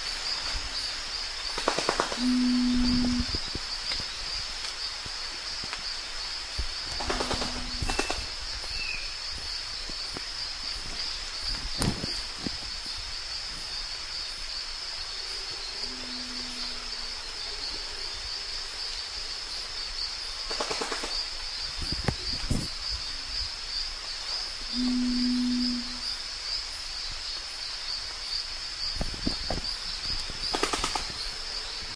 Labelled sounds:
Long-wattled Umbrellabird (Cephalopterus penduliger)
- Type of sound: display